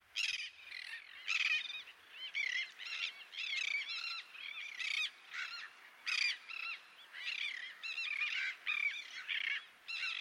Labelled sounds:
West African Crested Tern (Thalasseus albididorsalis)
- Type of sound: call
- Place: Langue de Barbarie NP, Saint-Louis, Senegal
- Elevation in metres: 0
- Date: 2015-04-05 07:30
- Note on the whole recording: Calls while feeding over the Senegal river